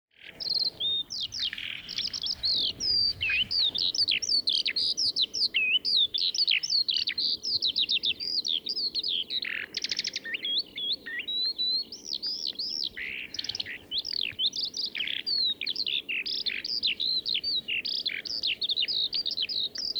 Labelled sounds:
Eurasian Skylark (Alauda arvensis)
- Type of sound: song
- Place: Stange, Hedmark, Norway
- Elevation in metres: 150
- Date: 2017-03-25 07:00